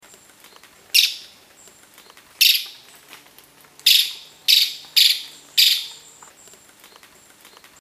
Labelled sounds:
Streak-capped Treehunter (Thripadectes virgaticeps)
- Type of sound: song
- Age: adult
- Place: Mindo, Pichincha, Ecuador
- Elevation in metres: 2050
- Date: 2020-03-09 07:30